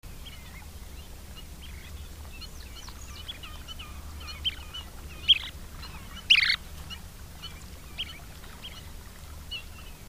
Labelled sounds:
Kentish Plover (Charadrius alexandrinus)
- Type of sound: flight call
- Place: salinas de bonanza, sanlúcar de barrameda, cádiz, andalucía, Spain
- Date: 2016-06-18
- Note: Grabado en el muro de división de tablas de salina con algo de hierba